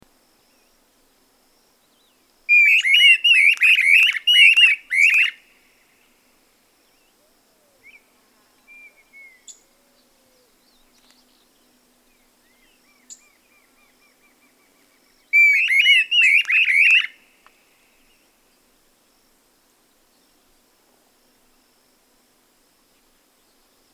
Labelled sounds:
Streamer-tailed Tyrant (Gubernetes yetapa)
- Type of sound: canto
- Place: Serra da Canastra - Parte Alta, Sao Roque de Minas-MG, Minas Gerais, Brazil
- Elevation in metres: 1400
- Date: 2016-10-10 14:55
- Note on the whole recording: habitat:Cerrado; recorder:Sony PCM-M10; microphone:Sennheiser ME-066; volume setting:5.; weather:Ensolarado